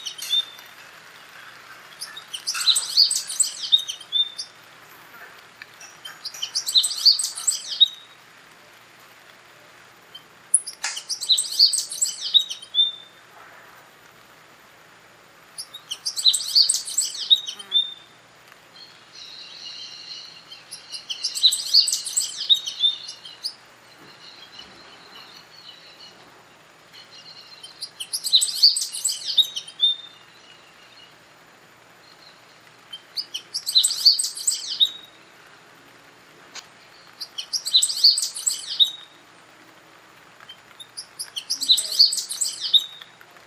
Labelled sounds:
Purple-throated Euphonia (Euphonia chlorotica)
- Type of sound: song